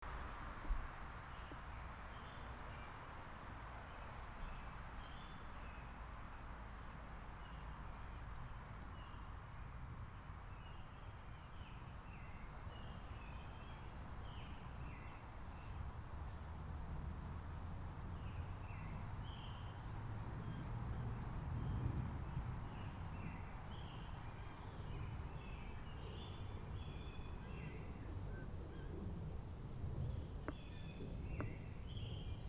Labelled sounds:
Chipping Sparrow (Spizella passerina)
- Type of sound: call
- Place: Oyster Bay (near Lattingtown), Nassau, New York, United States
- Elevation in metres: 10
- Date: 2013-07-12 06:30
- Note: Bird on a tree